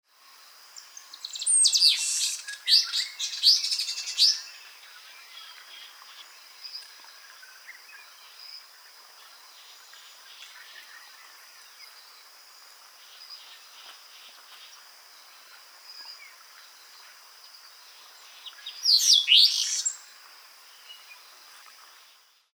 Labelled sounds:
Baglafecht Weaver (Ploceus baglafecht)
- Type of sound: song
- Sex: male
- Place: Buhoma, Bwindi Impenetrable Forest, Uganda
- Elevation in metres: 1500
- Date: 2015-03-01 17:00
- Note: Habitat: secondary evergreen forest, garden